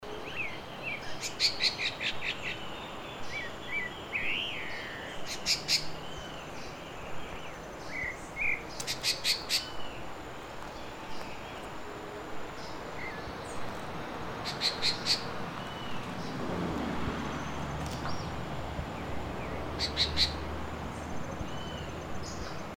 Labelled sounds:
Pale-breasted Thrush (Turdus leucomelas)
- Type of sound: call
- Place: Piracicaba, Piracicaba, São Paulo, Brazil
- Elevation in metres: 550
- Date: 2014-09-09 17:54